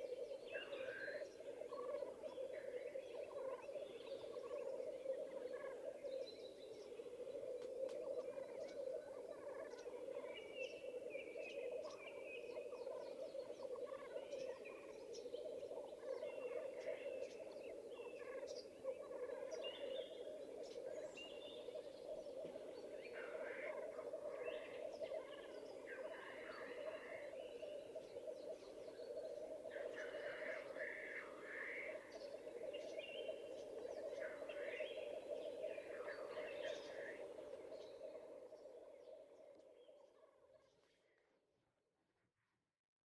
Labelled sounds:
Black Grouse (Lyrurus tetrix)
- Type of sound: lekking/play